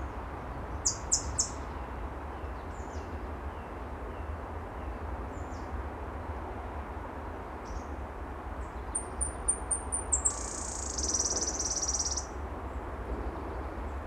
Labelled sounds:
Gansu Leaf Warbler (Phylloscopus kansuensis)
- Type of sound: song